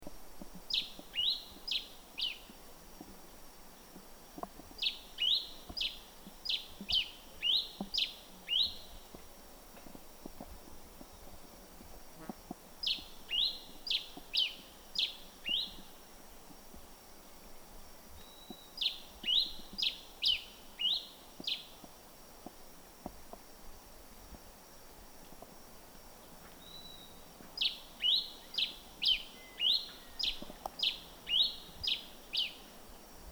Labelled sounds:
White-lined Tanager (Tachyphonus rufus)
- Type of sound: song
- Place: Água Clara, Mato Grosso do Sul, Brazil
- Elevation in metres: 320
- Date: 2013-02-05 07:00
- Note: FNJV 30071 - Casa da Floresta